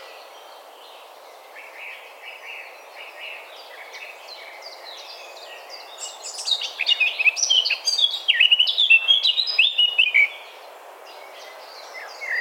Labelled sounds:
Eurasian Blackcap (Sylvia atricapilla)
- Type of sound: song